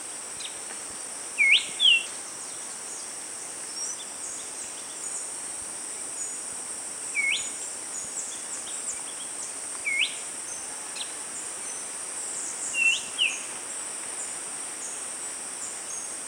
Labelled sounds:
Yellow-bellied Whistler (Pachycephala philippinensis)
- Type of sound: song